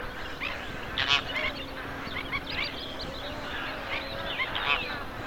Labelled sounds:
Scarlet Ibis (Eudocimus ruber)
- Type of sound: call
- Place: Morrocoy NP, Falcon 0 -, Venezuela
- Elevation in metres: 100
- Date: 1996-11-17 07:00